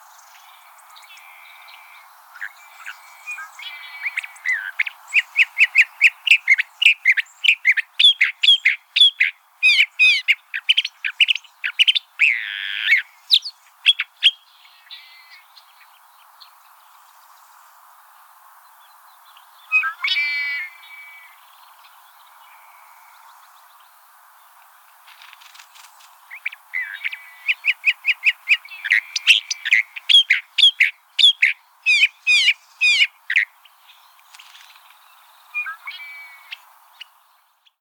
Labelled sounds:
California Thrasher (Toxostoma redivivum)
- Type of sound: song